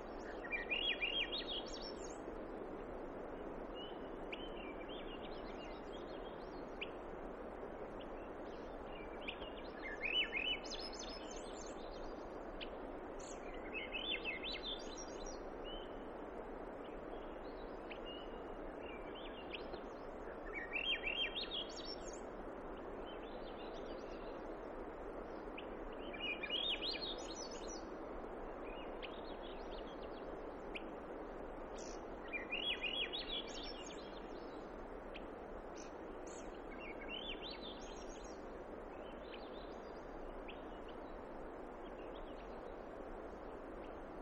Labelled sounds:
Swainson's Thrush (Catharus ustulatus)
- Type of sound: song